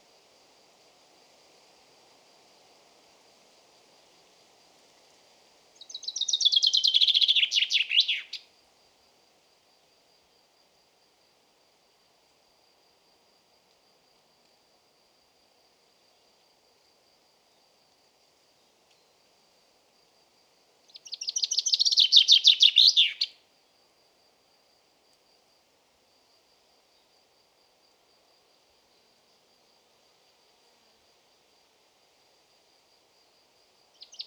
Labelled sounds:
Common Chaffinch (Fringilla coelebs)
- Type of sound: song